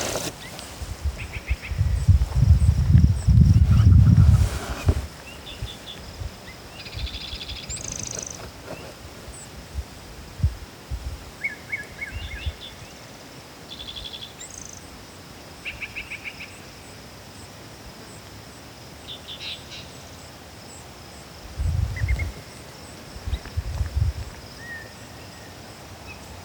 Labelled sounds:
Yellow-breasted Chat (Icteria virens)
- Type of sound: song